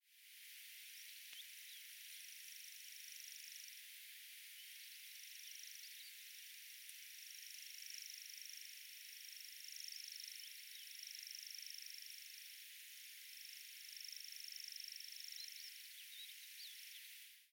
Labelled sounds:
Common Grasshopper Warbler (Locustella naevia)
- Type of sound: song
- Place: Dinéault, Finistère, Bretagne, France
- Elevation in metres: 180
- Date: 2016-06-09 22:00